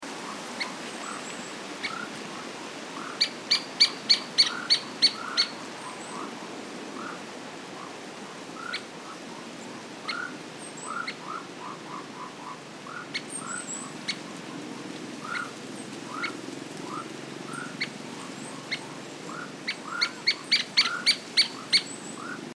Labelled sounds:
Grey-capped Pygmy Woodpecker (Yungipicus canicapillus)
- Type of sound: call
- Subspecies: kaleensis
- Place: Wulai District, New Taipei City, Taiwan
- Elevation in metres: 240
- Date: 2017-01-02 12:40
- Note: The multi-note call is different from its normal single note call, but I don't know its function. The background call is the emerald tree frog, an endemic frog of Taiwan